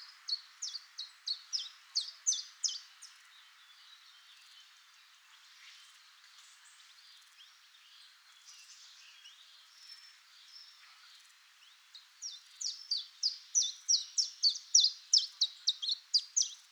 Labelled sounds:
Common Chiffchaff (Phylloscopus collybita)
- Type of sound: subsong